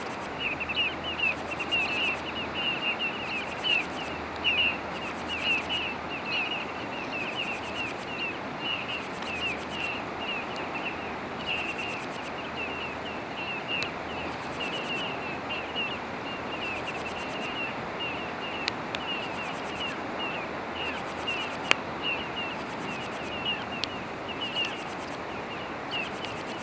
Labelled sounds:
Ruddy Turnstone (Arenaria interpres)